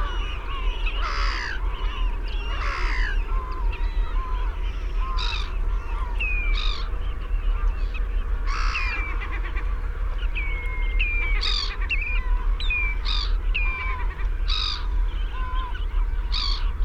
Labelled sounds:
Black-headed Gull (Chroicocephalus ridibundus)
- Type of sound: call